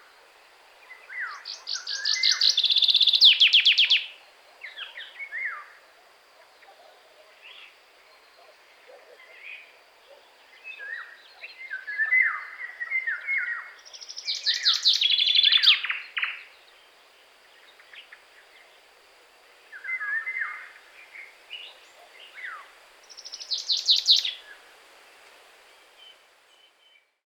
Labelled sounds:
Common Chaffinch (Fringilla coelebs)
- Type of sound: song